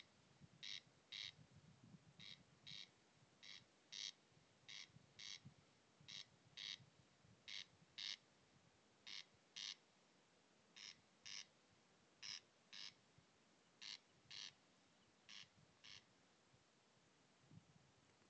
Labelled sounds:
Corn Crake (Crex crex)
- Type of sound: song
- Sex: male
- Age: adult
- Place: Argyll and Bute Council, Scotland, United Kingdom
- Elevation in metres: 30
- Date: 2010-05-29 06:00
- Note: iPhone recording